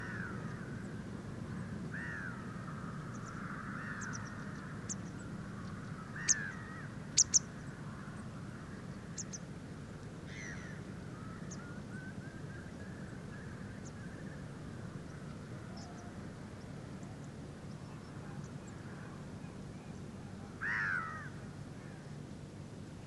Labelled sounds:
Grey Wagtail (Motacilla cinerea)
- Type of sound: flight call
- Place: Barleycove, County Cork, Ireland
- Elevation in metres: 0
- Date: 2022-11-18 07:30